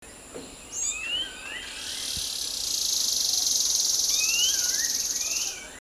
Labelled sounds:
Yellow-winged Tanager (Thraupis abbas)
- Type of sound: song
- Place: Sacranix mountain, Alta Verapaz, Guatemala
- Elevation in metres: 500
- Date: 2002-03-17